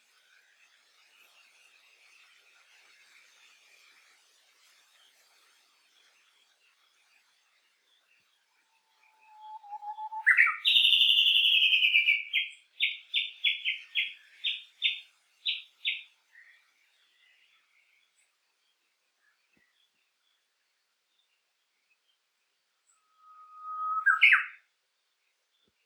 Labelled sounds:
Japanese Bush Warbler (Horornis diphone)
- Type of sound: song